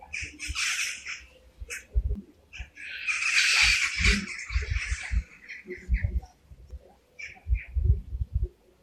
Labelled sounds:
Western Jackdaw (Coloeus monedula)
- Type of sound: flight call
- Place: Vallecrosia, Provincia di Imperia, Liguria, Italy
- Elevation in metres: 10
- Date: 2020-06-07 20:42